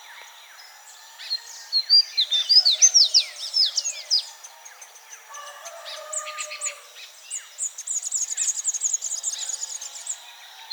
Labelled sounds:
Ruddy-breasted Seedeater (Sporophila minuta)
- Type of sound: song
- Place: Mana Dulce, Cundinamarca, Colombia
- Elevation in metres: 380
- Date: 2020-03-29 06:30